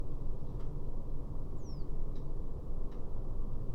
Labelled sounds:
Common Reed Bunting (Emberiza schoeniclus)
- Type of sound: nocturnal flight call
- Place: Copper Lane, Meath, County Meath, Ireland
- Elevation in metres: 90
- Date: 2022-09-23 06:00